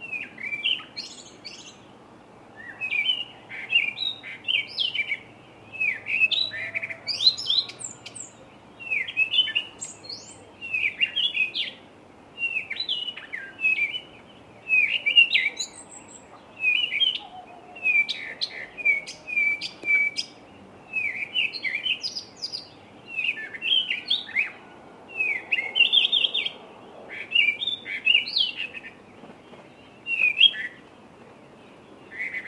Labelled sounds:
Cape Robin-Chat (Cossypha caffra)
- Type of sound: song